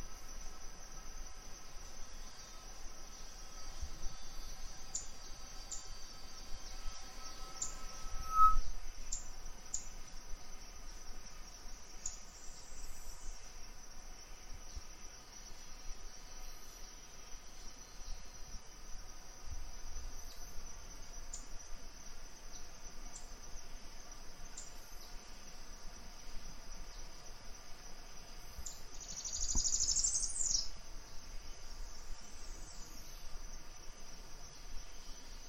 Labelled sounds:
Tropical Parula (Setophaga pitiayumi)
- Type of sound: song